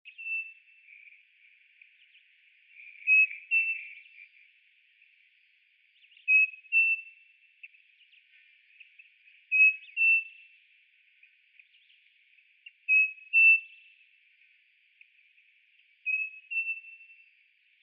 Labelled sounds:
Striped Cuckoo (Tapera naevia)
- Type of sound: song
- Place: Santa Barbara, Jujuy, Argentina
- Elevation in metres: 700
- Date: 2018-11-15 11:30
- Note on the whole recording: Microfono Sennheiser ME66 + K6 (Rycote Grip+Windscreen) Grabadora Marantz PDM 661